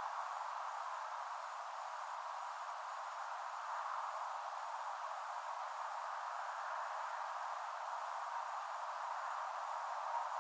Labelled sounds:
Tawny Owl (Strix aluco)
- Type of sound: song